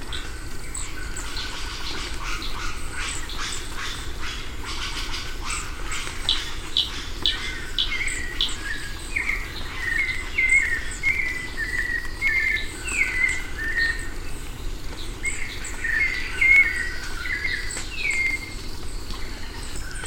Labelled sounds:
White-necked Thrush (Turdus albicollis)